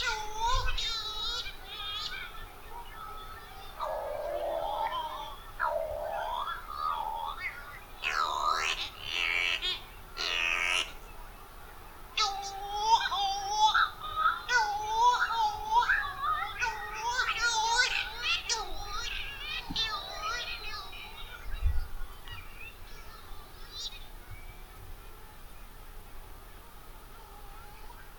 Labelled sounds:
Scopoli's Shearwater (Calonectris diomedea)
- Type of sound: song
- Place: Lampedusa e Linosa (near Linosa), Province of Agrigento, Sicily, Italy
- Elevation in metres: 10
- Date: 2021-10-19 06:05